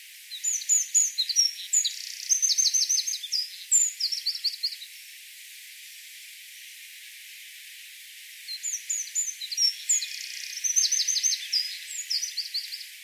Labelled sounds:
Eurasian Wren (Troglodytes troglodytes)
- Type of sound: song
- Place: Amsterdam, Amsterdam, Noord-Holland, Netherlands
- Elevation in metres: 10
- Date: 2012-03-02 12:00
- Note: Bell of Amsterdam tram at 0:10.0